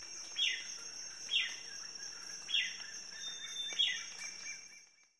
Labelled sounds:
Thick-billed Honeyguide (Indicator conirostris)
- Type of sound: call
- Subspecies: conirostris
- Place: Forêt classée de Yapo, Lagunes District, Ivory Coast
- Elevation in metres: 70
- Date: 2020-01-16 08:30
- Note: Last 4 calls of a series of about 10. Heavily degraded forest in this area